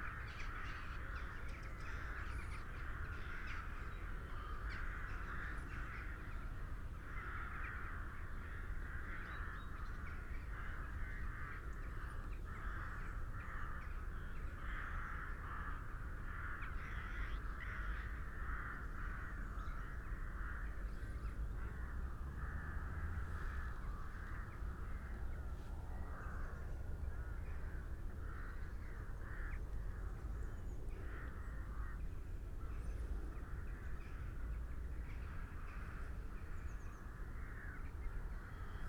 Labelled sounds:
Rook (Corvus frugilegus)